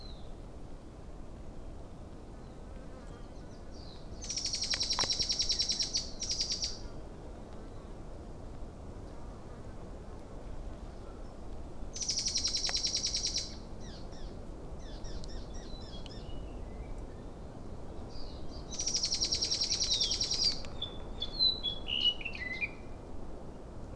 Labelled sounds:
Yellowhead (Mohoua ochrocephala)
- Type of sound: call, song
- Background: Pipipi (Mohoua novaeseelandiae)
- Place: Stewart Island, Southland District, Southland, New Zealand
- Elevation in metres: 20
- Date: 2015-11-16 23:00